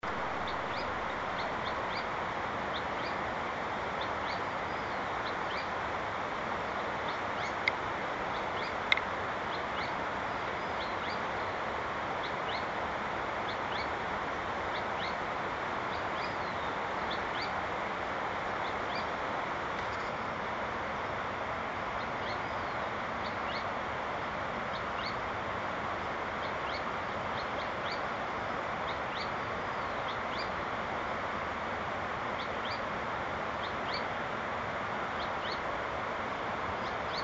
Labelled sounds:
Azara's Spinetail (Synallaxis azarae)
- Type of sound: song
- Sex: male
- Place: Santo Domingo, Merida, Venezuela
- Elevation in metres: 1650
- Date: 2011-03-07